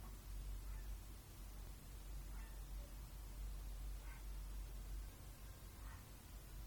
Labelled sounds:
Grey Heron (Ardea cinerea)
- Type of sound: call, flight call, nocturnal flight call
- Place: Region Hannover (near Uetze), Niedersachsen, Germany
- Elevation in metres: 60
- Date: 2021-08-04 01:55
- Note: NocMiG recording. Recorder runs from dusk till dawn – unattended. Recording not modified except period of silence (shortened). Seems at first impression like one of the herons, but two different calls to hear on the audio. Thanks for help!